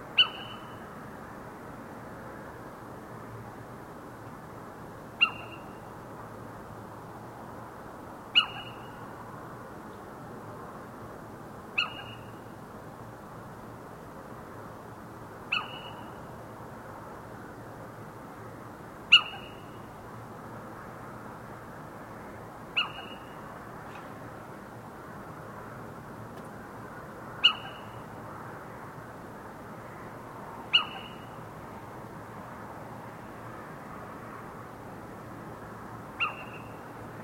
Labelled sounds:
Little Owl (Athene noctua)
- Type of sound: call